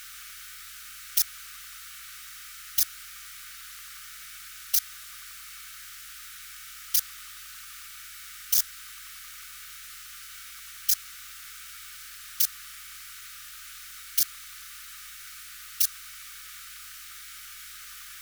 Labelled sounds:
Maquis Bush-cricket (Rhacocleis silvestrii)
- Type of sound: calling song